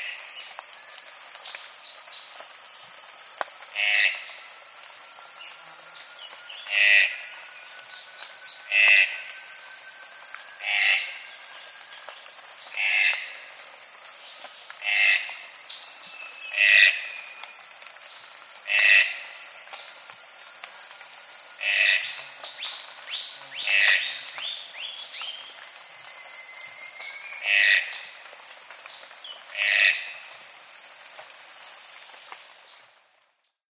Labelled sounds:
Green-billed Toucan (Ramphastos dicolorus)
- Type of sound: song